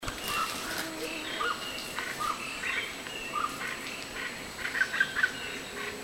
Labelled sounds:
Plain Chachalaca (Ortalis vetula)
- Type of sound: call, song
- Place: Reserva de Vida Silvestre El Armado, Olancho, Honduras
- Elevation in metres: 1900
- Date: 2013-05-08 14:00